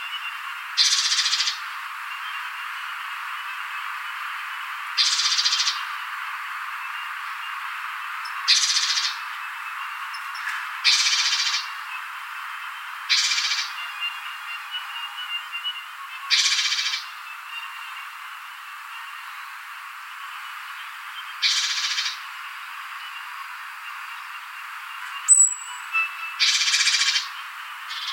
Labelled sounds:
Great Tit (Parus major)
- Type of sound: alarm call